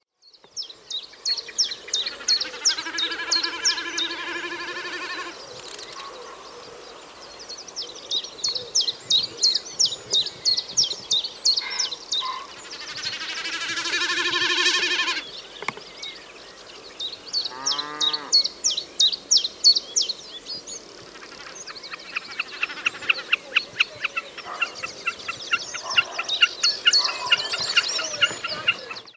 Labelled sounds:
Common Snipe (Gallinago gallinago)
- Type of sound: drumming
- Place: Ireland (near Killure Cross), Waterford City, County Waterford, Ireland
- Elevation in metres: 40
- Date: 2021-04-25 20:30
- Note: High pass filer applied for <500Hz. Snipe calling from ground from 0:21 Recorded on Tascam DR05 with parabolic mic attached